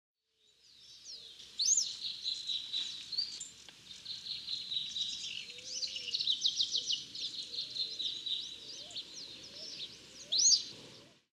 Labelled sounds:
Southern Scrub Flycatcher (Sublegatus modestus)
- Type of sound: call
- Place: North of Cafayate, Salta, Argentina
- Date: 2013-10-14 10:00